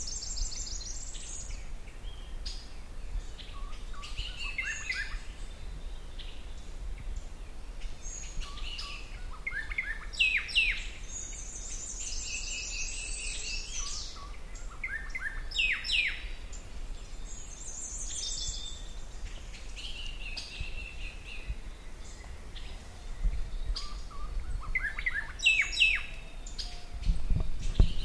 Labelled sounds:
Golden-winged Cacique (Cacicus chrysopterus)
- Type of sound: call
- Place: Lajeado Grande, Alpestre, Rio Grande do Sul, Brazil
- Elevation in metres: 275
- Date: 2008-09-27